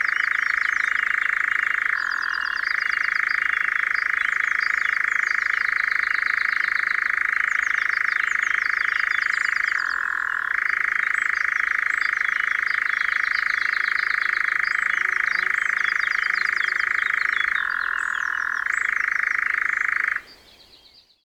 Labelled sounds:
European Nightjar (Caprimulgus europaeus)
- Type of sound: song